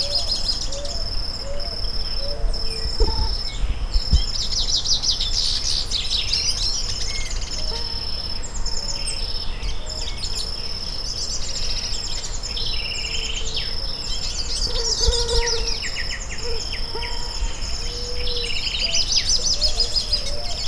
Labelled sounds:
Hooded Siskin (Spinus magellanicus)